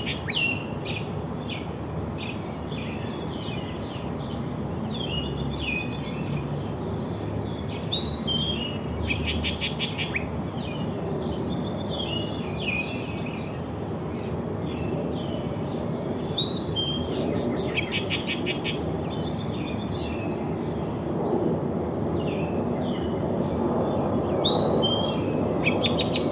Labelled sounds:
Song Sparrow (Melospiza melodia)
- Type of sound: song